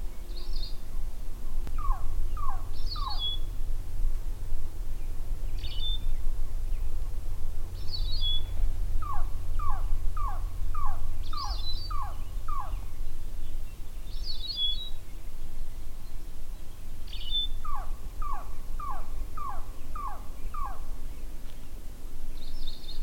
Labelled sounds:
Russet Nightingale-Thrush (Catharus occidentalis)
- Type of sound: song